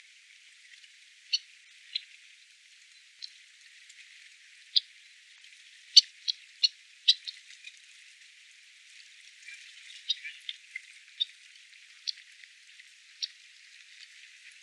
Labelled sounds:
Ancient Murrelet (Synthliboramphus antiquus)
- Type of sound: call
- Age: adult
- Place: Huelva, Andalucía, Spain
- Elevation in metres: 0
- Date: 2023-05-25 18:30